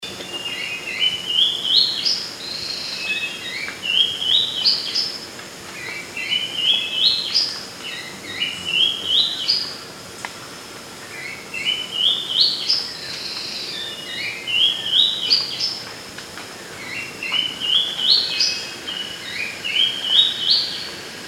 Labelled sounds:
Grey-throated Leaftosser (Sclerurus albigularis)
- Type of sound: song
- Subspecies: zamorae
- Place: Napo: Napo Galeras, Ecuador
- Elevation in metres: 1175
- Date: 2005-04-05 14:30